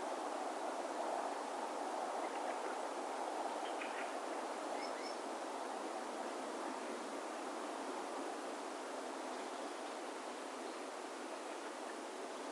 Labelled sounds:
Fieldfare (Turdus pilaris)
- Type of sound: call